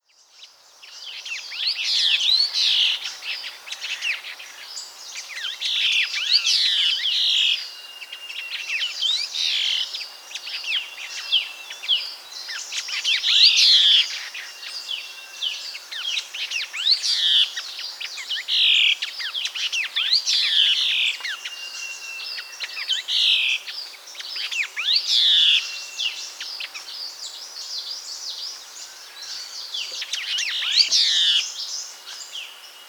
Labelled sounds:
Bar-throated Minla (Actinodura strigula)
- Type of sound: call
- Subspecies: castanicauda
- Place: Doi Inthanon National Park, Summit, Thailand
- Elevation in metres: 2500
- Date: 2021-03-26 08:04